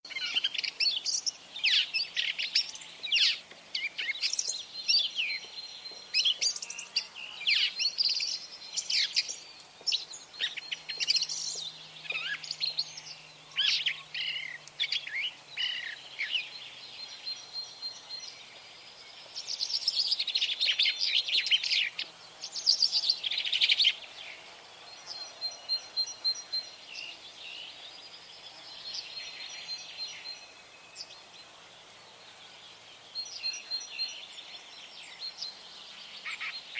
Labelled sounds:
Red-backed Shrike (Lanius collurio)
- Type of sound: call, imitation, song
- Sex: male
- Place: Eldgarnsö, Stockholms län, Sweden
- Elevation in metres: 10
- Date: 2016-05-07 10:00
- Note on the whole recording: Note the interesting transition from a real Chaffinch in the background to mimicry of a Chaffinch at 03:49. Same bird as XC335501. Mimicking Blackbird (Turdus merula) 00:00.000, 03:19.949, 07:16.109, Chaffinch (Fringilla coelebs) 00:19.168, 04:01.303, Common Tern (Sterna hirundo) 01:44.654, Crossbill (Loxia Sp.) 06:29.895, Dunnock (Prunella modularis) 00:51.632, 06:57.930, Siskin (Carduelis spinus ) 06:16.318, Skylark (Alauda arvensis) 05:16.265, 05:45.096, Woodcock (Scolopax rusticola) 02:01.379, Greenfinch (Carduelis chloris) 01:23.734, Pied Flycatcher (Ficedula hypoleuca) 01:03.563, 01:14.985, Robin (Erithacus rubecula) 00:43.319, Garden Warbler (Sylvia borin) 02:40.652, Great Spotted Woodpecker (Dendrocopus major) 02:30.299, Great Tit (Parus major) 01:08.604, Hawfinch (Coccothraustes coccothraustes ) 06:53.543, Long-tailed Tit (Aegithalos caudatus) 01:19.220, 04:24.475, Mallard (Anas platyrhynchos) 00:36.000, Marsh Tit (Parus palustris) 01:16.671, Mew Gull (Larus canus ) 01:41.825, 01:57.950, Sedge Warbler (Acrocephalus schoenoebaenus) 07:05.134, Tree Pipit (Anthus trivialis) 03:07.870, 05:54.732, White Wagtail (Motacilla alba) 02:24.305, Wren (Troglodytes troglodytes) 06:59.320, Unknown1 00:39.240, Unknown2 01:13.694, Unknown3 01:16.013, Unknown4 01:22.180, Unknown5 04:08.374, Unknown6 06:09.925, Unknown7 06:14.690, Unknown8 06:51.437, Unknown9 06:56.635 Any input on the unknown or corrections to the identified mimicked species appreciated!